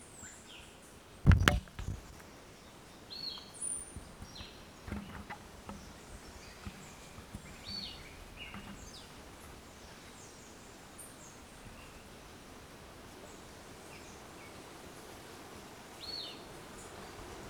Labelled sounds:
Caribbean Elaenia (Elaenia martinica)
- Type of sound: call